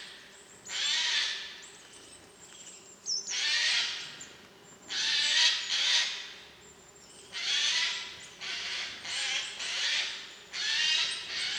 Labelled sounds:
Eurasian Jay (Garrulus glandarius)
- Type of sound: call